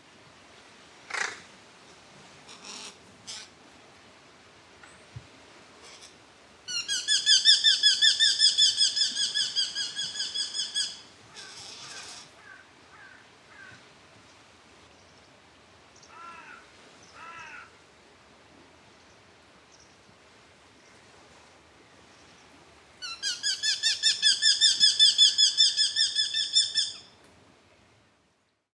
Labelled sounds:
Eurasian Hobby (Falco subbuteo)
- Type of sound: call